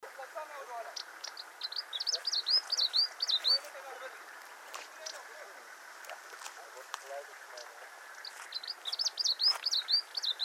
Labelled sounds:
Red-faced Crombec (Sylvietta whytii)
- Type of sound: call, song
- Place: Borena, Oromia, Ethiopia
- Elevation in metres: 1500
- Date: 2015-01-17 16:25